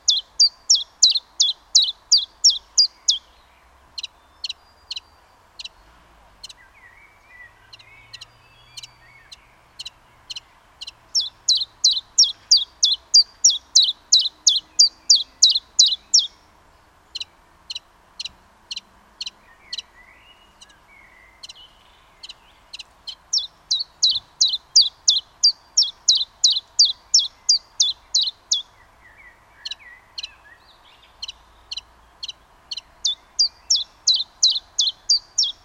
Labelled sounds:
Common Chiffchaff (Phylloscopus collybita)
- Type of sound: song